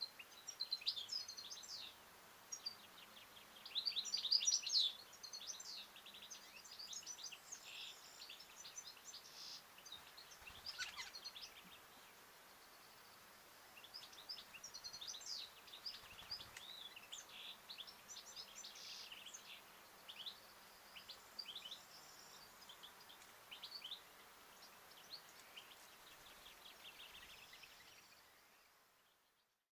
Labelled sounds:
European Goldfinch (Carduelis carduelis)